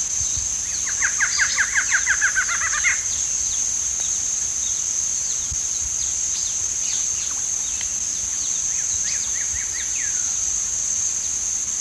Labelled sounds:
Barred Antshrike (Thamnophilus doliatus)
- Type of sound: song